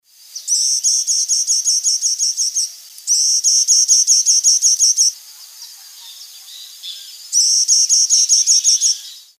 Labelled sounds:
White-throated Hummingbird (Leucochloris albicollis)
- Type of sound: song
- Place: Reserva Ribera Norte, Buenos Aires, Argentina